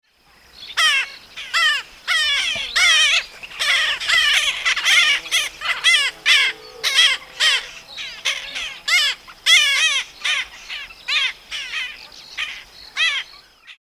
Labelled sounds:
Stresemann's Bushcrow (Zavattariornis stresemanni)
- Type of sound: begging call
- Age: juvenile
- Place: Dida Tuyura, Yabello Wildlife Sanctuary, Ethiopia
- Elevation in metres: 1500
- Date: 2013-05-21 17:00
- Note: Chick begging adult bird, no food exchange